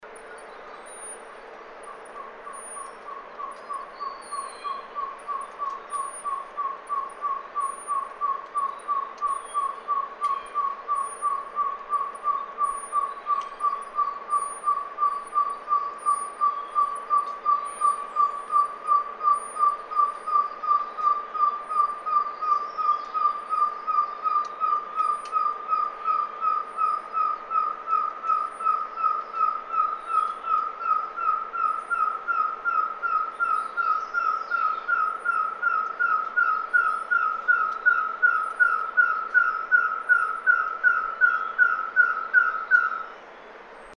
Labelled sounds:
Red-breasted Partridge (Arborophila hyperythra)
- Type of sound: song
- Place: Mount Kinabalu, Sabah, Borneo, Malaysia
- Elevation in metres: 3600
- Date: 2008-07-04